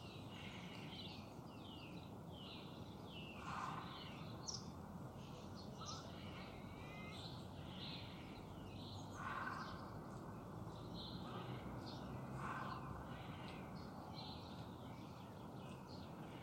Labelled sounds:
Great Spotted Woodpecker (Dendrocopos major)
- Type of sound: drumming